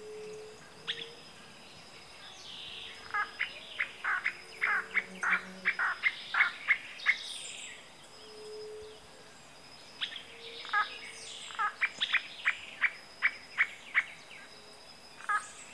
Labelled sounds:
Rio de Janeiro Antbird (Cercomacra brasiliana)